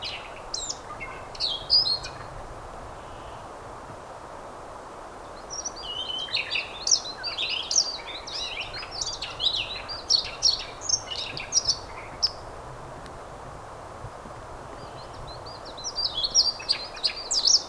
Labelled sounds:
Siberian Rubythroat (Calliope calliope)
- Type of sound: song